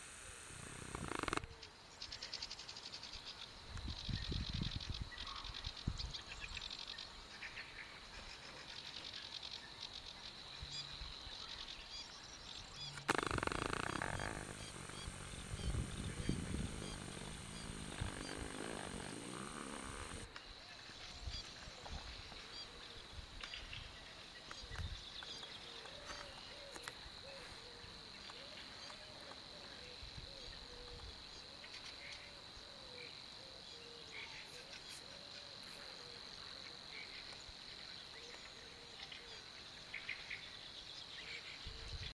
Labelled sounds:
Fieldfare (Turdus pilaris)
- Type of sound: song